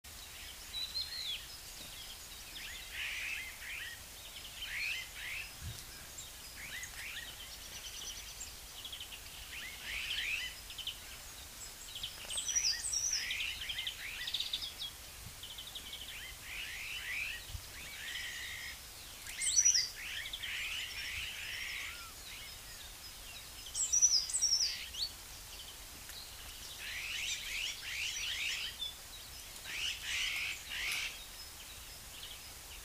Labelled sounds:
Iberian Magpie (Cyanopica cooki)
- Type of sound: call
- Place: arroyo algarbe, hinojos, huelva, andalucía, Spain
- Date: 2016-01-14
- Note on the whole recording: Grupo dándose un baño. En general la zona es un cauce de arroyo casi seco, a penas con algunos charcos por la poca precipitación que ha habido este otoño, rodeado de todo un mosaico de ecosistemas. En parte de las orillas persiste lo que sería la vegetación natural, que serían grandes álamos, tarajales y carrizos, pero los agricultores han mondado gran parte de la estructura vegetal del cauce. Más allá se alternan pinares, restos de alcornocales, eriales, algún viñedo y cercados para ganado. El tramo en el que está hecha la grabación conserva un tipido zarzal alternado con carrizales y algunos álamos dentro de esa maraña vegetal. Además concserva algo de corriente y dado que tuvo agua en lo peor del verano estuvo actuando de bebedero